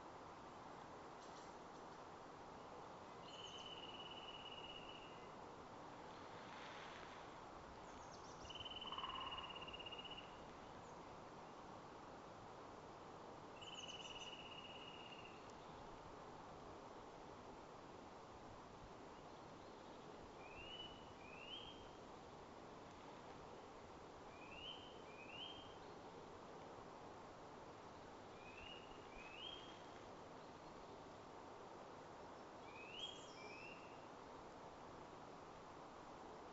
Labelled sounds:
Eurasian Nuthatch (Sitta europaea)
- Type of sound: song